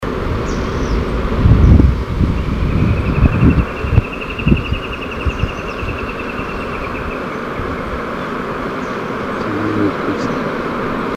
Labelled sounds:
Tyrannine Woodcreeper (Dendrocincla tyrannina)
- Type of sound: song
- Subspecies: tyrannina
- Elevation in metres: 2035
- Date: 1991-08-23 06:00